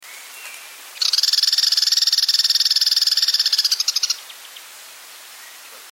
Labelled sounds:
Thamnornis (Thamnornis chloropetoides)
- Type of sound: call
- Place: Ifaty (Mossa park), ca 26 km N of Toliara, Toliara Prov., Madagascar
- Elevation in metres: 20
- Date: 2010-11-06 5:26